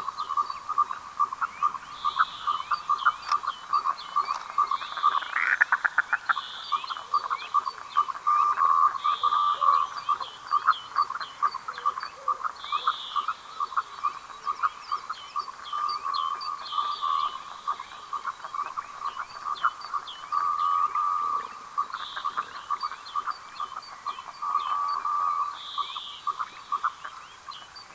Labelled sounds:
Common Merganser (Mergus merganser)
- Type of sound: song